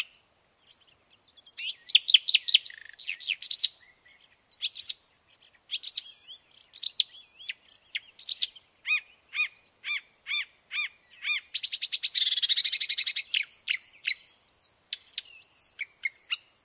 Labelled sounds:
Marsh Warbler (Acrocephalus palustris)